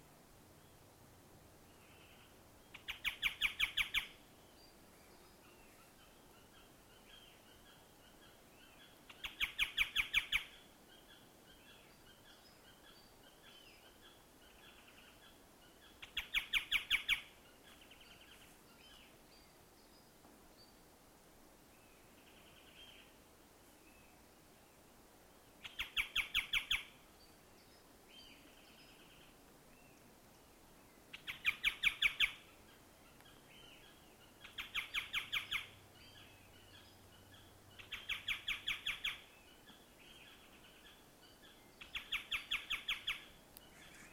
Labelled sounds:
Ochre-flanked Tapaculo (Eugralla paradoxa)
- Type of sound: song